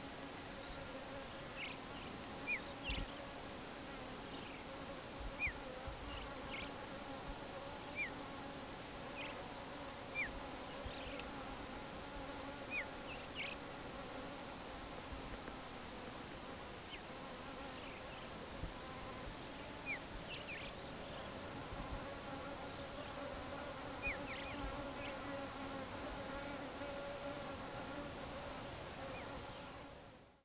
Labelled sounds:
Desert Lark (Ammomanes deserti)
- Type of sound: call